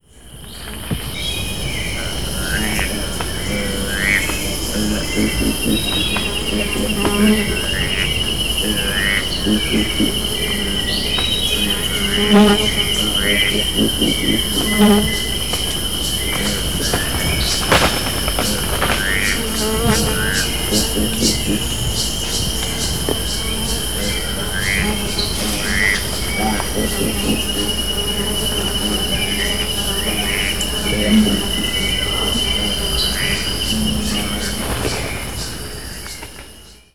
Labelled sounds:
Bare-necked Umbrellabird (Cephalopterus glabricollis)
- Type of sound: call
- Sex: male
- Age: adult
- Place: Estación San Gerardo, Monteverde, Costa Rica
- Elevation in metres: 1200
- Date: 1998-04-14 05:20
- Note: 4 Cephalopterus males at lek. Unusual vocalization recorded, presumably by one male. Sendero Tabacón